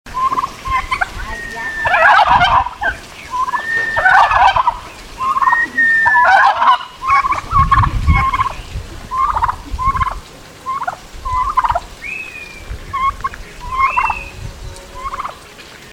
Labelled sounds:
Wild Turkey (Meleagris gallopavo)
- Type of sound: song
- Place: San Carlos Guaroa, Meta, Colombia
- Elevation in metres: 220
- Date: 2013-10-05 11:30